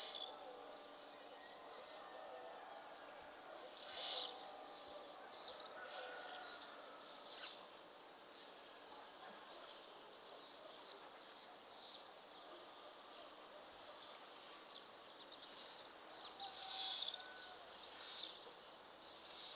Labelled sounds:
Pallid Swift (Apus pallidus)
- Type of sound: khz